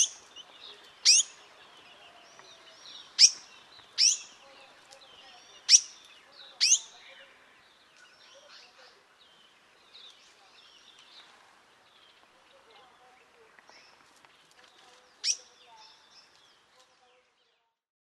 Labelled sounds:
Dark-backed Weaver (Ploceus bicolor)
- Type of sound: call